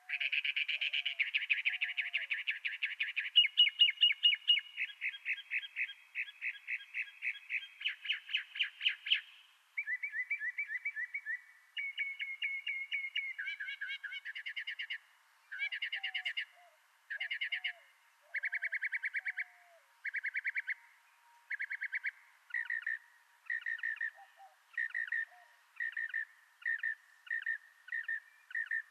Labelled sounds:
Northern Mockingbird (Mimus polyglottos)
- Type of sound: song